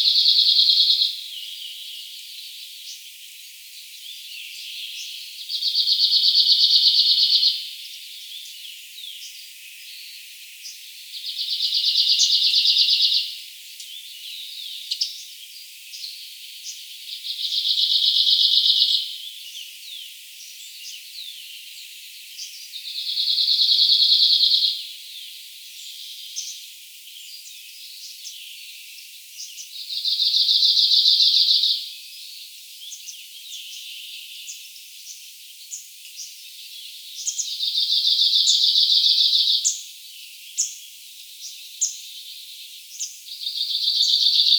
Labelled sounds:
Arctic Warbler (Phylloscopus borealis)
- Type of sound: song